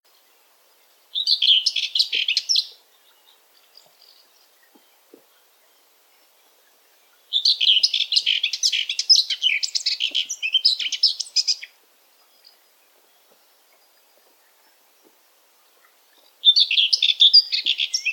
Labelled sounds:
Common Whitethroat (Curruca communis)
- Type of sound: song
- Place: Communauté de communes de Sélestat (near Sélestat), Bas-Rhin, Grand Est, France
- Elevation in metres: 170
- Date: 2017-05-01 11:50